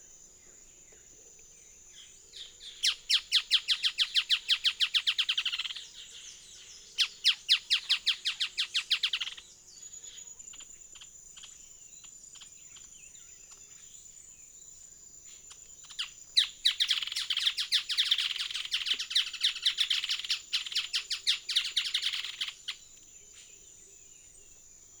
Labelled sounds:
Striated Softtail (Thripophaga macroura)
- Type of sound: song
- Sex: female, male
- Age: adult
- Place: Itacaré, Bahia, Brazil
- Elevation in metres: 110
- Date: 2023-01-22 6:00